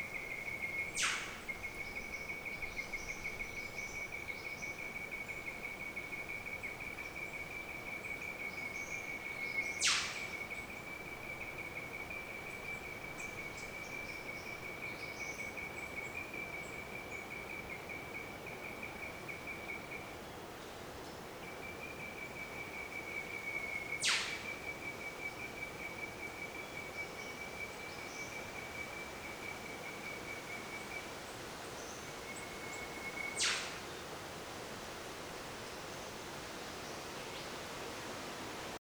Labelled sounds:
Lewin's Honeyeater (Meliphaga lewinii)
- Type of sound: call